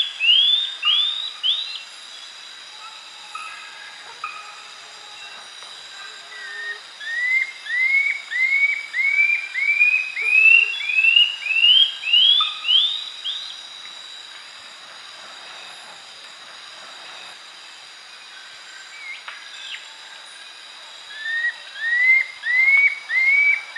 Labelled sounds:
Common Scale-backed Antbird (Willisornis poecilinotus)